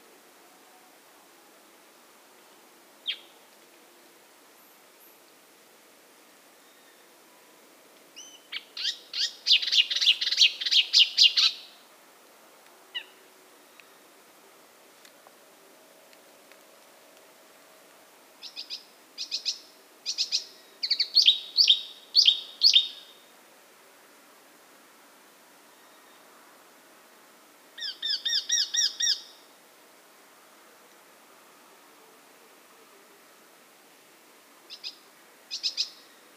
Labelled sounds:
Marsh Warbler (Acrocephalus palustris)
- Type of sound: song